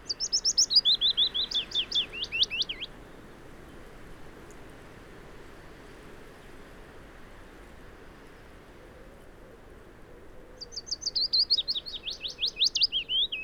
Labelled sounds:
Willow Warbler (Phylloscopus trochilus)
- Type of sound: song